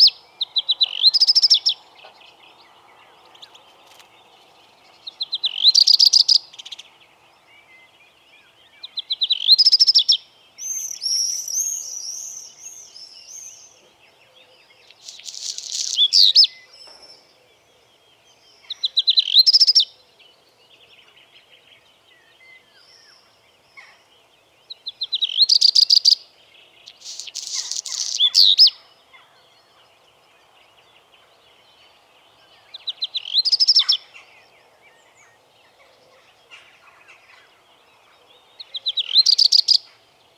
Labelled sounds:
Black Redstart (Phoenicurus ochruros)
- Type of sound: song